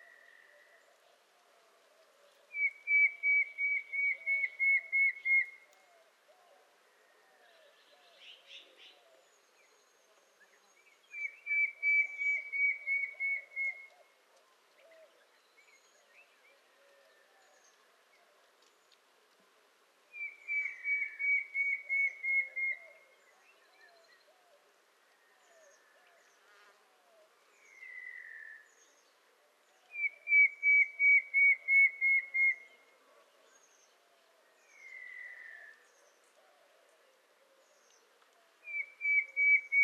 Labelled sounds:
Montezuma Quail (Cyrtonyx montezumae)